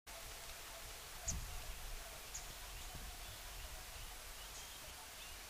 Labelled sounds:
Grey Wagtail (Motacilla cinerea)
- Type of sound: flight call
- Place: santa maría de la nava, badajoz, extremadura, Spain
- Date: 2015-11-14